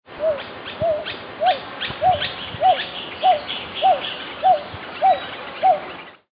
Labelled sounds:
Narina Trogon (Apaloderma narina)
- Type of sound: call
- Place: Gwassi Hills, Kenya
- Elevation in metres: 2100
- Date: 2012-02-23 15:30